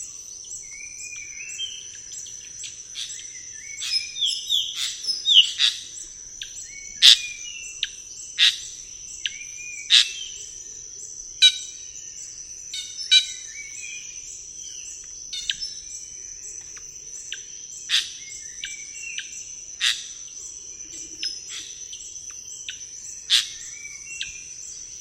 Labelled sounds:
Hair-crested Drongo (Dicrurus hottentottus)
- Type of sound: call
- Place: Toraut, Sulawesi, Indonesia
- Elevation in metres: 240
- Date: 2017-08-02 08:00